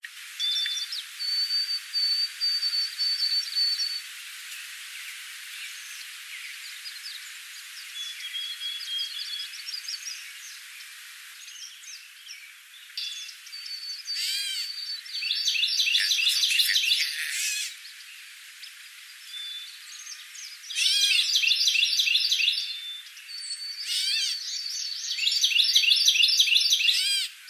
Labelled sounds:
White-throated Sparrow (Zonotrichia albicollis)
- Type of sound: song
- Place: 1, Charlotte (near Charlotte), Mecklenburg, North Carolina, United States
- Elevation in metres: 190
- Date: 2013-04-17 09:00